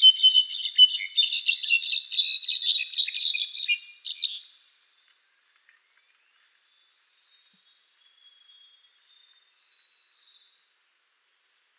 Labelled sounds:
Brown-backed Solitaire (Myadestes occidentalis)
- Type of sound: song